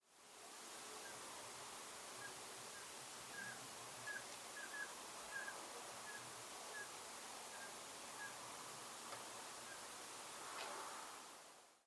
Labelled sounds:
Common Scoter (Melanitta nigra)
- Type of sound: nocturnal flight call
- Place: Lunteren, Ede, Gelderland, Netherlands
- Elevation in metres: 10
- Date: 2020-04-07 00:30
- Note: What a place! In the middle of The Netherlands